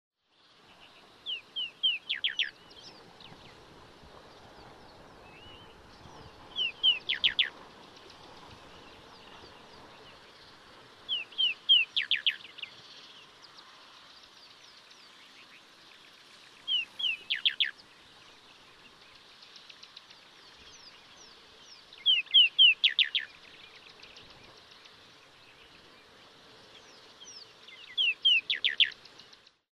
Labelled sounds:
Rattling Cisticola (Cisticola chiniana)
- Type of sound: song
- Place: St Lucia area, Kwazulu-Natal, South Africa
- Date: 2014-11-02 11:00